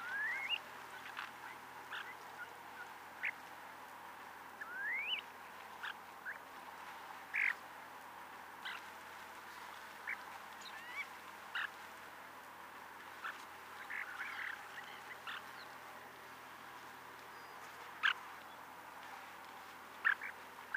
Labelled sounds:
Snowy Plover (Charadrius nivosus)
- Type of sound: call